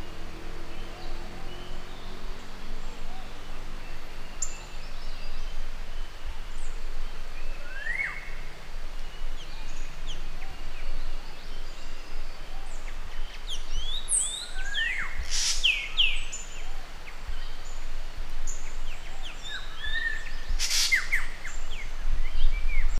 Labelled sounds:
Sulawesi Drongo (Dicrurus montanus)
- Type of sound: call